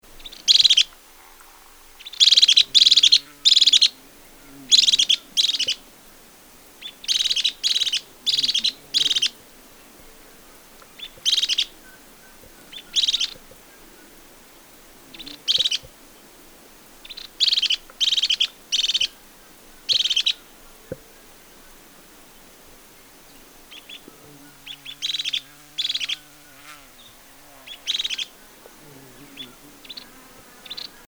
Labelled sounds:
Rufous-sided Pygmy Tyrant (Euscarthmus rufomarginatus)
- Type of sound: canto
- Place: Jalapão Eco Lodge, Sao Felix do Tocantins-TO, Tocantins, Brazil
- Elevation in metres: 270
- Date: 2016-03-03 08:05